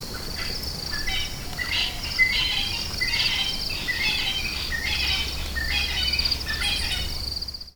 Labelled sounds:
Natal Spurfowl (Pternistis natalensis)
- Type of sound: song
- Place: Simonga, Livingstone, Southern, Zambia
- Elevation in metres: 900
- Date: 2013-03-07 05:45